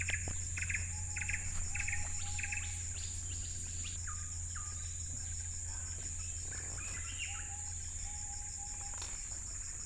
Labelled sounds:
Blue-eared Barbet (Psilopogon duvaucelii)
- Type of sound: call
- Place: Kuala Balai Peatswamp, Brunei
- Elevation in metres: 10
- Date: 2019-03-26 08:30